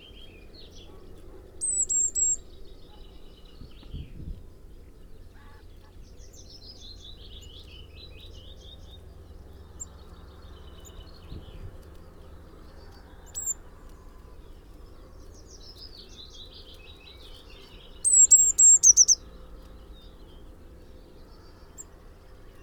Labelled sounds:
Eurasian Blue Tit (Cyanistes caeruleus)